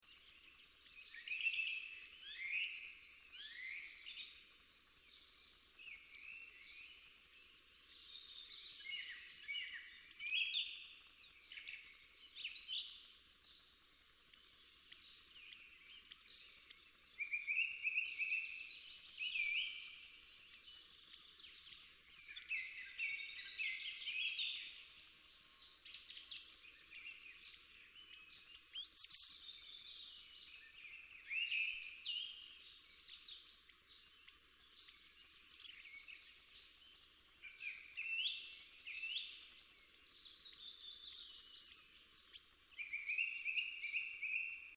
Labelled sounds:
Goldcrest (Regulus regulus)
- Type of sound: song
- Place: Ransberg, Tibro, Västergötland, Sweden
- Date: 2007-05-12